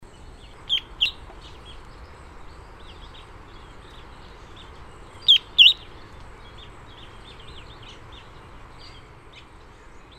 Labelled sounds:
Ferruginous Antbird (Drymophila ferruginea)
- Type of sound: call, song
- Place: Ubatuba, SP. Fazenda Angelim, Brazil
- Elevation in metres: 30
- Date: 2001-09-25 06:24
- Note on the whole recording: Humid forest - three birds vocalizing